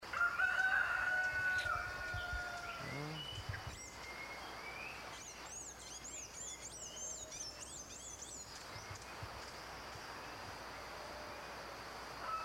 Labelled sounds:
Palm Tanager (Thraupis palmarum)
- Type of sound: song
- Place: Jardin Botanico de Bogota, Colombia
- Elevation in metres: 2500
- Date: 2009-07-16 07:00